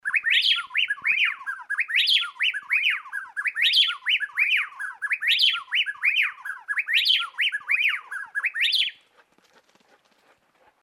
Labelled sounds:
Plain-tailed Wren (Pheugopedius euophrys)
- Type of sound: song
- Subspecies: euophrys
- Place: Pichincha, Ecuador
- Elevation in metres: 2500
- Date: 2008-11-09 15:00
- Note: In response to playback of call notes. Start of song is cut off. A family group of five birds was present, at least three were singing in this recording. At least one of the five birds was a juvenile. Elevation given is approximate